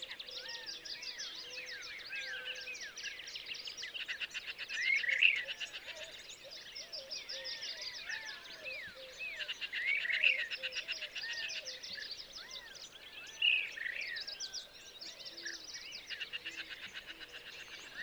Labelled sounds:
Bullock's Oriole (Icterus bullockii)